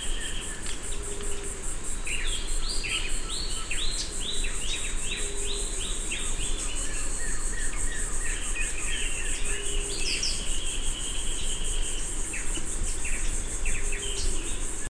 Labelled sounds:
Streak-capped Antwren (Terenura maculata)
- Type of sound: call